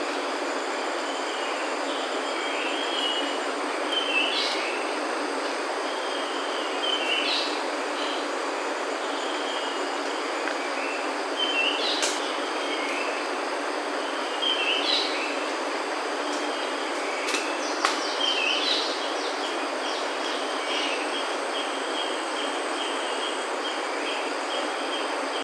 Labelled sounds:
Javan Black-capped Babbler (Pellorneum capistratum)
- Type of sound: call
- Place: Carita, West Java, Indonesia
- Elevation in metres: 240
- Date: 2012-11-01 07:30
- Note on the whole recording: Different birds to on XC142037. Two cuts spliced together